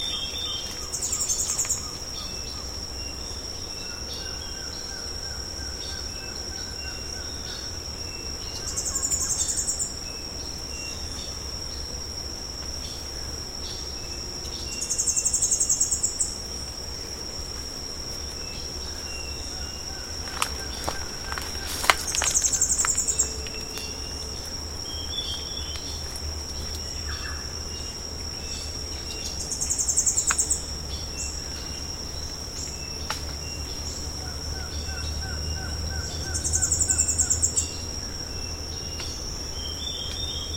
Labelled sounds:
Guira Tanager (Hemithraupis guira)
- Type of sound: song
- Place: Paragominas, PA, Brazil, Bacia 423
- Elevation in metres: 423
- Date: 2010-11-03 06:15